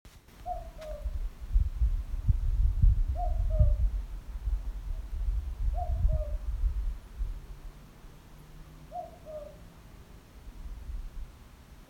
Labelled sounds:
Australian Boobook (Ninox boobook)
- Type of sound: call
- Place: Happy Valley/Reynella East Wetlands (near Happy Valley), City of Onkaparinga, South Australia, Australia
- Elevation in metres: 110
- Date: 2019-11-26 21:05
- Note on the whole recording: A cool evening with a clear sky. One bird calling for several minutes at a time with short silence intervals. A second bird can be heard calling at 27 seconds that sound a bit further away. Foreground bird approximately 2.5 m up from the ground in dense foliage